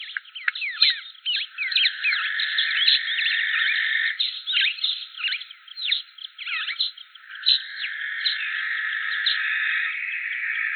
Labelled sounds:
Western Barn Owl (Tyto alba)
- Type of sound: call
- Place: Bothaville, Lejweleputswa, Free State, South Africa
- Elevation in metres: 1300
- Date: 2018-12-20 10:00